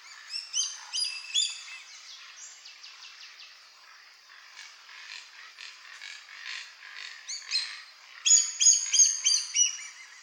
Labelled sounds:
Common Black Hawk (Buteogallus anthracinus)
- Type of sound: song